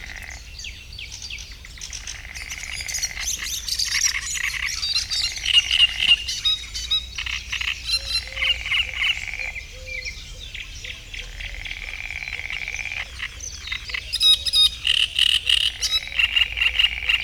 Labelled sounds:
Great Reed Warbler (Acrocephalus arundinaceus)
- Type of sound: song